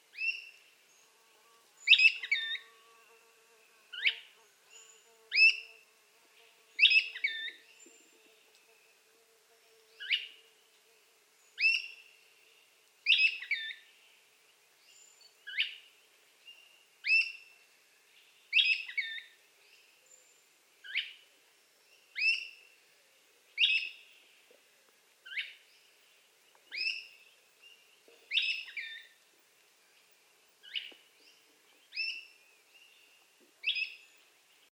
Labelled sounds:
Nutting's Flycatcher (Myiarchus nuttingi)